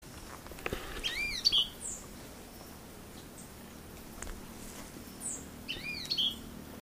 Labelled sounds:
Orange-bellied Euphonia (Euphonia xanthogaster)
- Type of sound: song
- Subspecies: chocoensis
- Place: R. N. La Planada, Narino, Colombia
- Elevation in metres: 1700
- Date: 2016-08-19 16:30